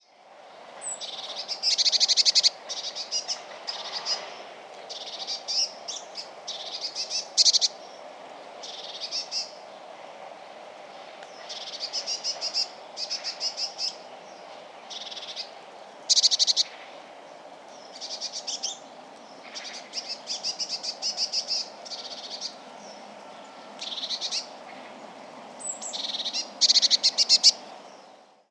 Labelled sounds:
Eurasian Blue Tit (Cyanistes caeruleus)
- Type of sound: call
- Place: Albi, Tarn, Occitanie, France
- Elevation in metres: 170
- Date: 2020-02-13 13:10